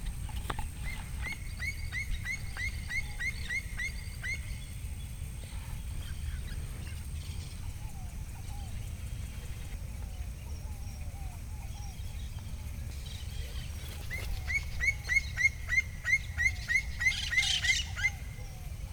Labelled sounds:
Campo Flicker (Colaptes campestris)
- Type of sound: call, song
- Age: adult
- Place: Reserva do Setor Sítio de Recreio Caraíbas-Goiânia, Goiás, Brazil
- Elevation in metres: 750
- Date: 2023-01-24 7:59
- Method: in the hand